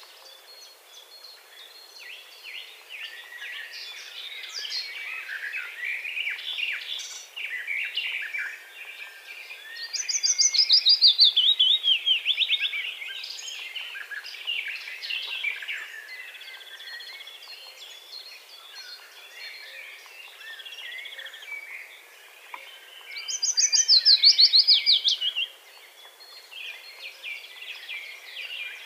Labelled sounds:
Willow Warbler (Phylloscopus trochilus)
- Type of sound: song